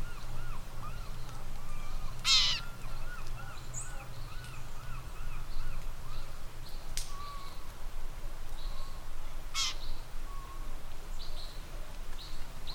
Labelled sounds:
House Wren (Troglodytes aedon)